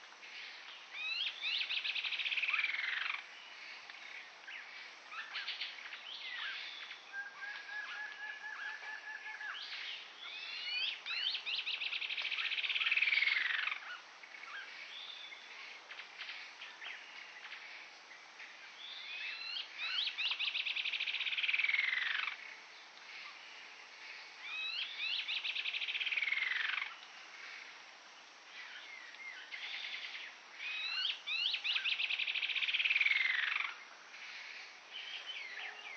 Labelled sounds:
Bluish-slate Antshrike (Thamnomanes schistogynus)